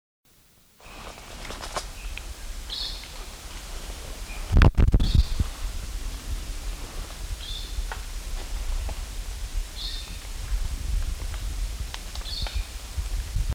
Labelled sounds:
Rusty-faced Parrot (Hapalopsittaca amazonina)
- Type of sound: call
- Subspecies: velezi
- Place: Filo de Cholo (Finca La Rivera), Roncesvalles, Tolima, Colombia
- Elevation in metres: 2885
- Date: 2000-01-06 12:34